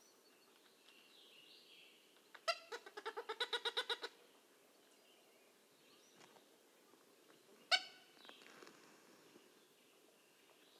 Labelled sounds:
Cooper's Hawk (Accipiter cooperii)
- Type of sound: call